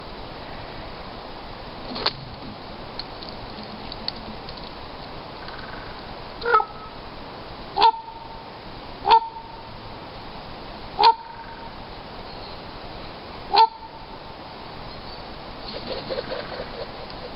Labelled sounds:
Northern Raven (Corvus corax)
- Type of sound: call
- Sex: male
- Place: Emmen, Emmen, Drenthe, Netherlands
- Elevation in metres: 20
- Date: 2017-03-10 16:00